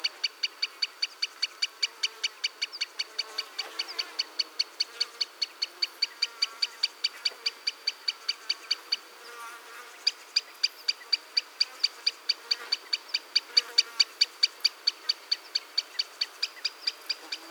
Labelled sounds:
Green Sandpiper (Tringa ochropus)
- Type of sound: call
- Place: Gorod Yakutsk, Sakha (Yakutiya) Republits, Russian Federation
- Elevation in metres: 160
- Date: 2017-07-02 14:30